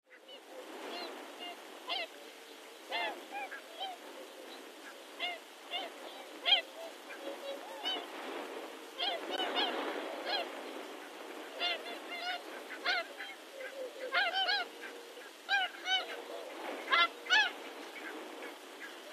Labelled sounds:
Tundra Swan (Cygnus columbianus)
- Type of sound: flight call
- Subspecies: bewickii
- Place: Coastal meadows near Põgari-Sassi, Estonia
- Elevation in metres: 0
- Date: 2017-10-06 16:31
- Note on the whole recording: Much wind. Recorded from webcam Põgari-Sassi, Ridala Parish, Lääne maakond, Estonia